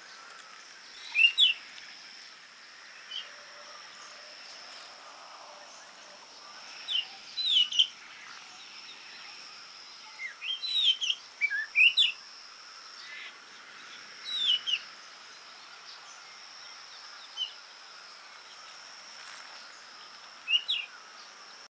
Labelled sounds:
Rufous-necked Laughingthrush (Pterorhinus ruficollis)